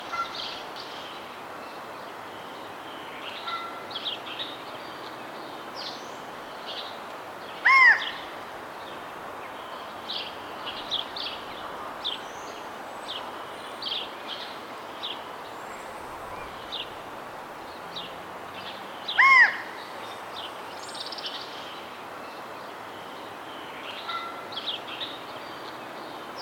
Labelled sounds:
California Quail (Callipepla californica)
- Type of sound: call
- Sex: male
- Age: adult
- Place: Vancouver Island (near Victoria), Capital, British Columbia, Canada
- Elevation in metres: 10
- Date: 2021-05-11 17:30
- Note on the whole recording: Calls from single male perched 3 meters above ground on phone line